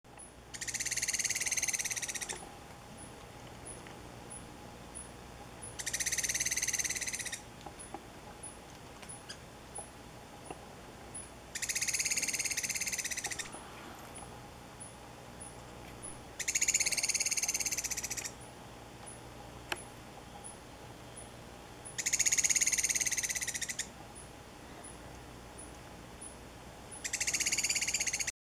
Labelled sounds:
Black-throated Tody-Tyrant (Hemitriccus granadensis)
- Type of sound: song
- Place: DMI Arrayanal (Sector la Linda) Mistrato, Risaralda, Colombia
- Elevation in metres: 2100
- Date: 2013-08-17 10:30